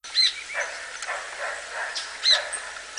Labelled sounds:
Variable Oriole (Icterus pyrrhopterus)
- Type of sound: call
- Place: Cotiporã, Rio Grande do Sul, Brazil
- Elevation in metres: 360
- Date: 2012-07-09 08:06